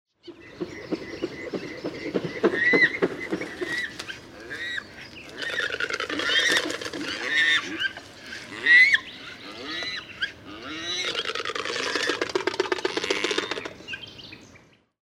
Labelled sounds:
Marabou Stork (Leptoptilos crumenifer)
- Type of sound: call
- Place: Lake Awassa, Ethiopia
- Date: 2015-12-17 10:00